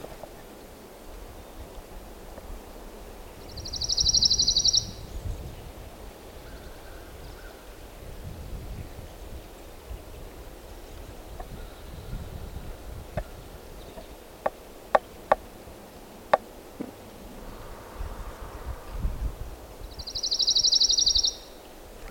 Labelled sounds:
Pine Warbler (Setophaga pinus)
- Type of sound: song
- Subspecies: pinus
- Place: Talladega National Forest, United States
- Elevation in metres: 400
- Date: 2016-02-28 09:00